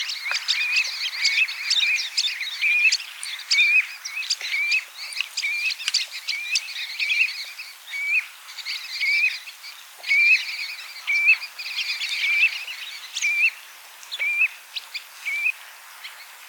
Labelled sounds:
Sanderling (Calidris alba)
- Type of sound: flight call
- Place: Hyères, Var, Provence-Alpes-Côte d'Azur, France
- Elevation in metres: 0
- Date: 2017-04-26 18:30